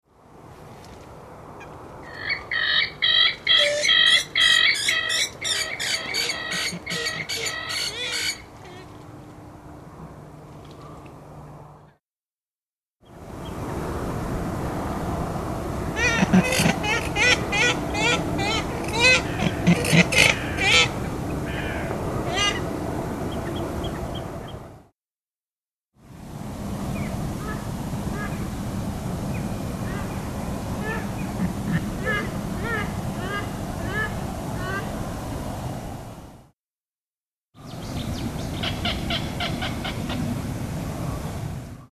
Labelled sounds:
Western Swamphen (Porphyrio porphyrio)
- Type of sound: call
- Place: Saint-Martin-de-Crau, Bouches-du-Rhone, Provence-Alpes-Côte d'Azur, France
- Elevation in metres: 10
- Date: 2017-09-14 09:00
- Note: Cris de 2 ind. dans la roselière. Dans la première séquence, 1 ind. répond sur la repasse en cours